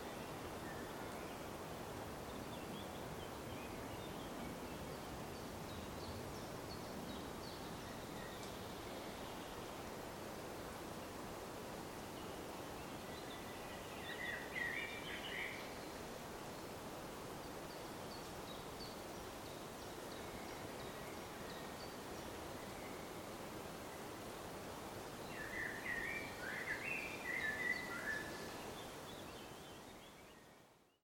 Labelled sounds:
Eurasian Blackcap (Sylvia atricapilla)